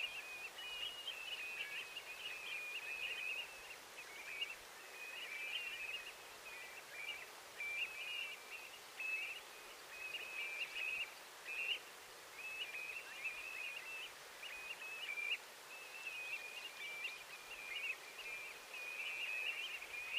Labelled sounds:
Common Ringed Plover (Charadrius hiaticula)